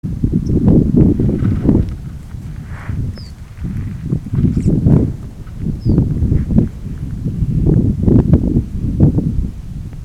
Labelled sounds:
Pine Bunting (Emberiza leucocephalos)
- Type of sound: alarm call
- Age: adult
- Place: Khonuu, Momskiy Natsional'nyy Ulus, Respublika Sakha (Yakutiya), Russian Federation
- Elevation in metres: 190
- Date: 2021-07-24 08:30